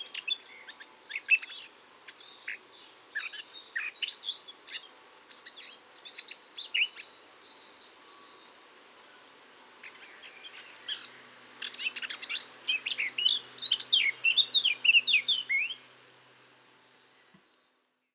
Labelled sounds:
Eurasian Blackcap (Sylvia atricapilla)
- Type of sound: song